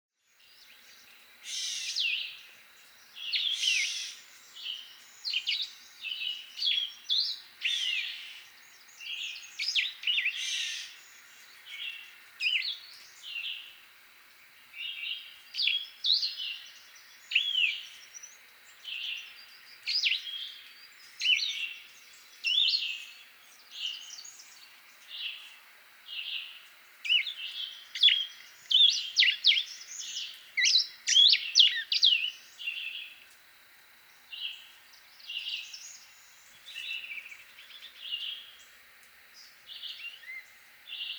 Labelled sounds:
Blue-headed Vireo (Vireo solitarius)
- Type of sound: call, song
- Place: Oak Hammock Trail, Merritt Island NWR, Brevard County, Florida, United States
- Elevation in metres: 0
- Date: 2014-04-10 08:27
- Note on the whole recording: migrant hidden in oaks